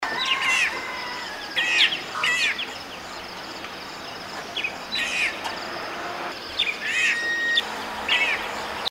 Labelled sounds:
Splendid Starling (Lamprotornis splendidus)
- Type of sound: call
- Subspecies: splendidus
- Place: Capitol Residence Hotel, Buea, Cameroon
- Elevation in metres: 900
- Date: 2012-03-27
- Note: Calling from the top of a palm outside our hotel